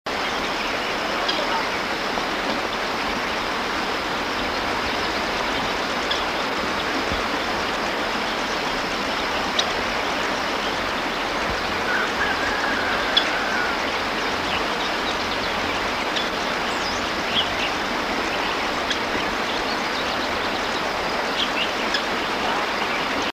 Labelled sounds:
Black-tailed Crake (Zapornia bicolor)
- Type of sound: call
- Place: Doi Inthanon National Park, Tambon Ban Luang, Amphoe Chom Thong, Chang Wat Chiang Mai, Thailand
- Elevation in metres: 1300
- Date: 1985-01-30 08:00
- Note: Feeding calls at range c. 200 m. By wet patch in open grassy area. This may have been the first sound recording of this species, made immediately after its discovery on Doi Inthanon by Philippe Dubois et al. just a few days before. This recording was first made available on Jelle Scharringa's DVD compilation Birds of Tropical Asia